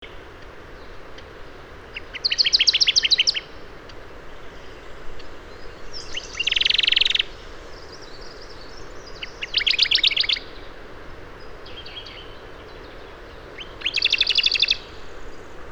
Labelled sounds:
Radde's Warbler (Phylloscopus schwarzi)
- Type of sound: song
- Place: Irkutsky District, Irkutskaya oblast, Russian Federation
- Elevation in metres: 550
- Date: 2011-05-30 07:30